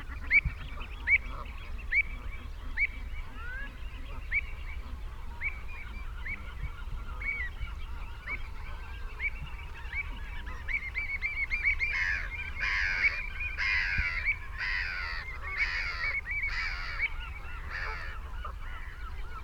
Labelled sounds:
Pied Avocet (Recurvirostra avosetta)
- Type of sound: call